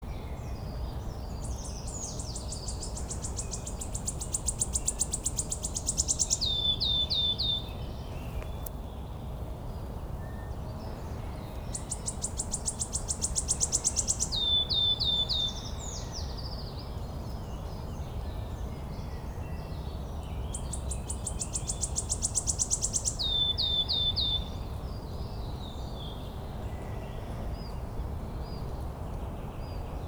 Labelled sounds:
Wood Warbler (Phylloscopus sibilatrix)
- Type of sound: song
- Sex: male
- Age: adult
- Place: Cheboksary, Gorod Cheboksary, Chuvashia, Russian Federation
- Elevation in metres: 180
- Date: 2020-05-05 08:30